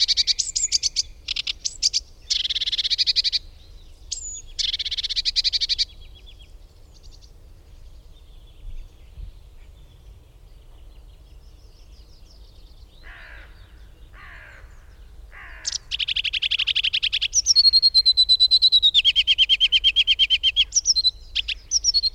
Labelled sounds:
Sedge Warbler (Acrocephalus schoenobaenus)
- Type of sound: song